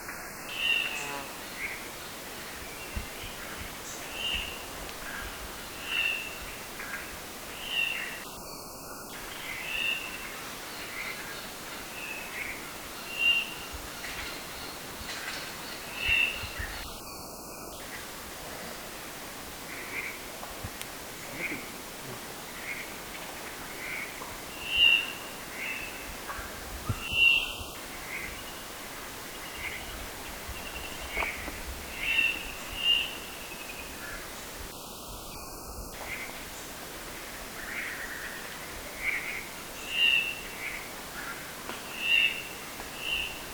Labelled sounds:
Dark Batis (Batis crypta)
- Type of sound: song
- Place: Dibililo camp, Mafwemiro forest, Mpwapwa, Dodoma Region, Tanzania
- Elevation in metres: 1972
- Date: 2019-06-13 18:03
- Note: Volume increaseapplied using Audacity. Also, applied a double Stop band filter